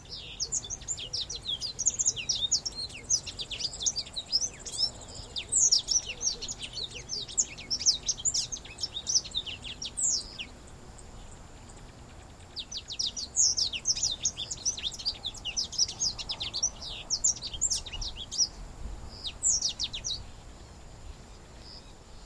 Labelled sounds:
Yellow-crowned Canary (Serinus flavivertex)
- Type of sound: song
- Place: Nairobi National Park (near Nairobi), Nairobi, Kenya
- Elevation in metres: 1600
- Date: 2015-05-31 17:30